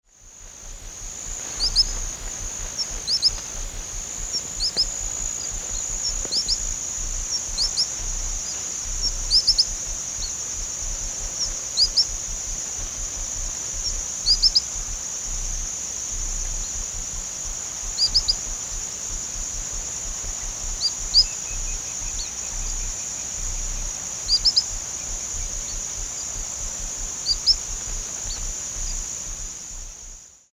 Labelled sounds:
Tropical Kingbird (Tyrannus melancholicus)
- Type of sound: song
- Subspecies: melancholicus
- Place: Guayas: Manglares Churute Ecological Reserve, Ecuador
- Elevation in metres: 100
- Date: 1992-08-29